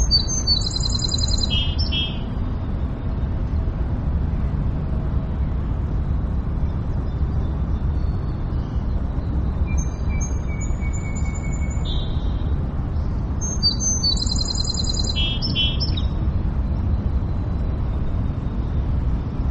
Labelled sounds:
Song Sparrow (Melospiza melodia)
- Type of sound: song